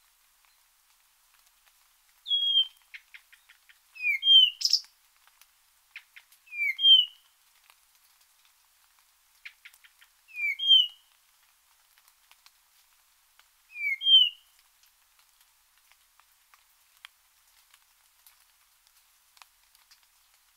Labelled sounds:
Blyth's Reed Warbler (Acrocephalus dumetorum)